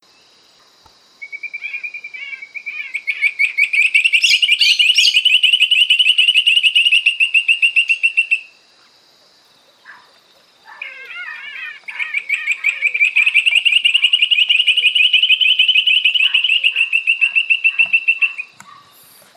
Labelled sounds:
Point-tailed Palmcreeper (Berlepschia rikeri)
- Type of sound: song
- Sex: female, male
- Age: adult
- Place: Santa Rita do Novo Destino, Goiás, Chácara Jayrson, Brazil
- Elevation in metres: 500
- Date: 2020-06-26 7:35